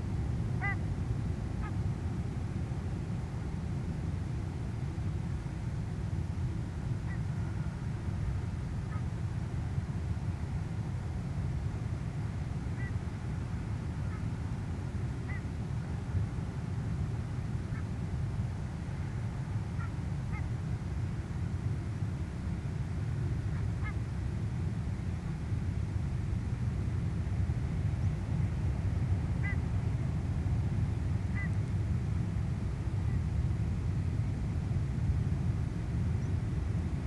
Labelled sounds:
Barnacle Goose (Branta leucopsis)
- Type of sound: nocturnal flight call